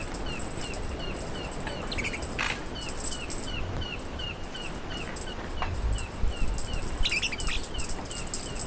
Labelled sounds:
Tepui Elaenia (Elaenia olivina)
- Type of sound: call
- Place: Acampamento base do Monte Roraima, Venezuela
- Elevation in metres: 1900
- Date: 2017-02-04 07:00